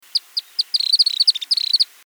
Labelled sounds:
Buff-winged Cinclodes (Cinclodes fuscus)
- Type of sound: song
- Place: Estancia Cristina (P.N. Los Glaciares), Santa Cruz, Argentina
- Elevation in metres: 180
- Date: 2017-12-11